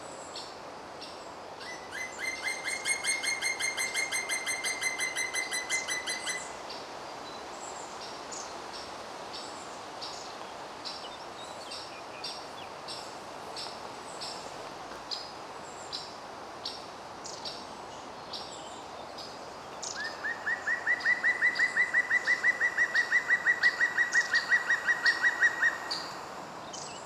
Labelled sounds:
Black Woodpecker (Dryocopus martius)
- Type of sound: song
- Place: La Lucerne-d'Outremer, Manche, Normandie, France
- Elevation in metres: 100
- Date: 2023-05-29 08:45